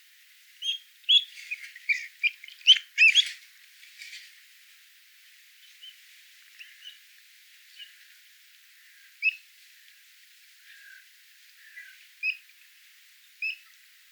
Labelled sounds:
Pied Avocet (Recurvirostra avosetta)
- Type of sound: call
- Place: Orbetello lagoon, Orbetello, Italy
- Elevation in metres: 0
- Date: 2012-02-12 11:00